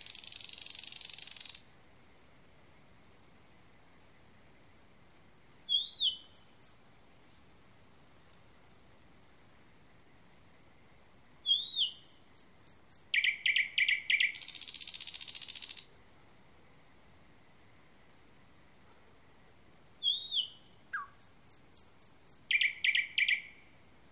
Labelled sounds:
Thrush Nightingale (Luscinia luscinia)
- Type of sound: song